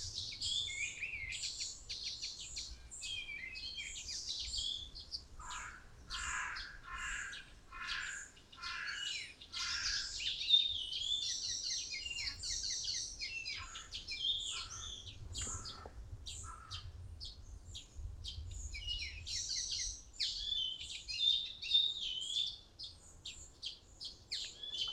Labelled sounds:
Icterine Warbler (Hippolais icterina)
- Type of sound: song